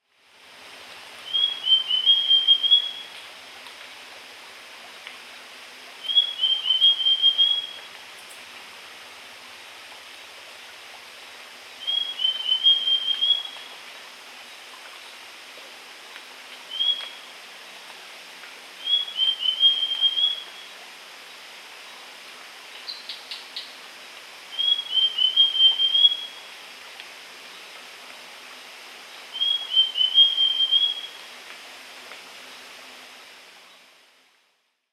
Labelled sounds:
Pale Blue Flycatcher (Cyornis unicolor)
- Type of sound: song
- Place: Gunung Halimun NP, West Java, Indonesia
- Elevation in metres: 1300
- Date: 2015-02-19 08:30